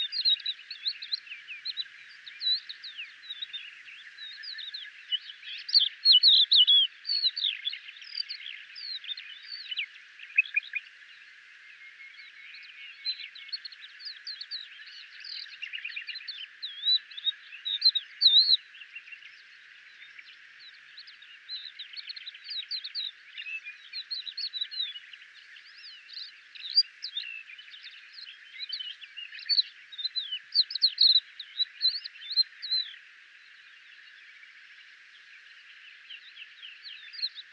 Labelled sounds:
Crested Lark (Galerida cristata)
- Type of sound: song